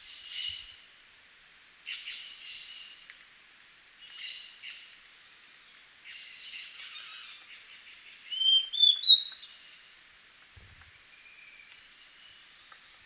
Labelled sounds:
Northern Chestnut-tailed Antbird (Sciaphylax castanea)
- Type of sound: song